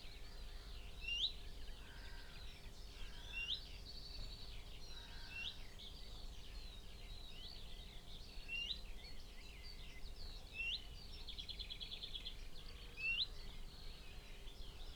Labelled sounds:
Willow Warbler (Phylloscopus trochilus)